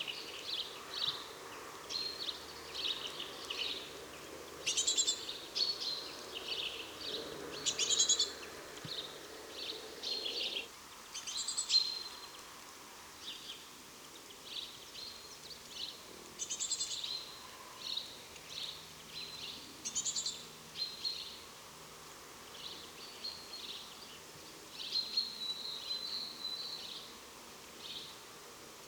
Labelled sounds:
Great Tit (Parus major)